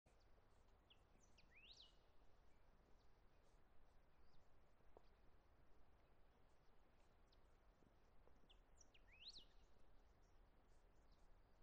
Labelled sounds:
Golden-billed Saltator (Saltator aurantiirostris)
- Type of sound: song
- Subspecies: hellmayri
- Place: Cerro Tunari, Cochabamba, Bolivia
- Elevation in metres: 3500
- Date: 2016-09-11 08:30